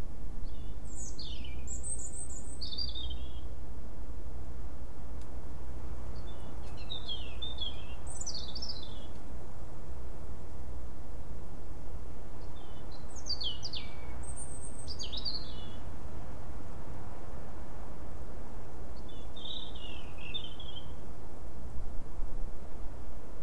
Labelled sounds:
European Robin (Erithacus rubecula)
- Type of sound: song